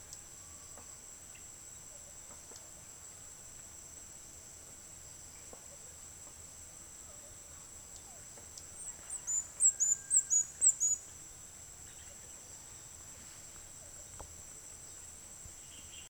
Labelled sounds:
Red-keeled Flowerpecker (Dicaeum australe)
- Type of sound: song